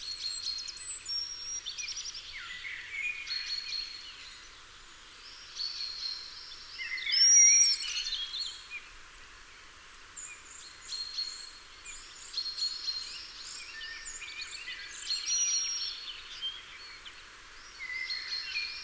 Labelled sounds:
Eurasian Pygmy Owl (Glaucidium passerinum)
- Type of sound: begging call